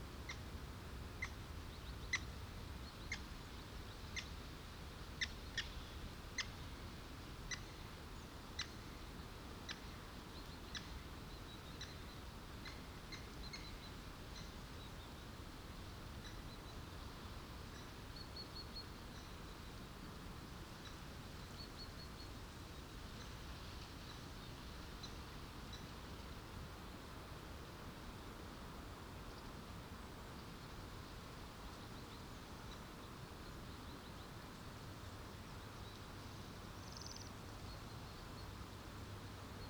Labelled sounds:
Grey-headed Woodpecker (Picus canus)